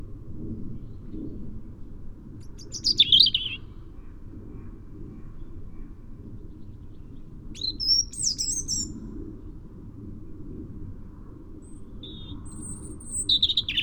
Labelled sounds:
European Robin (Erithacus rubecula)
- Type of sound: song
- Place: Ryedale District (near West Lutton), North Yorkshire, England, United Kingdom
- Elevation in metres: 100
- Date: 2011-02-16 17:06